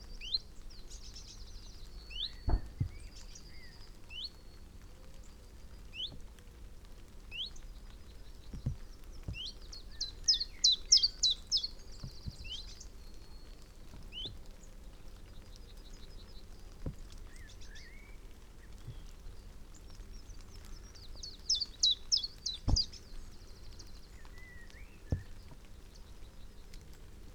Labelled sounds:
Common Chiffchaff (Phylloscopus collybita)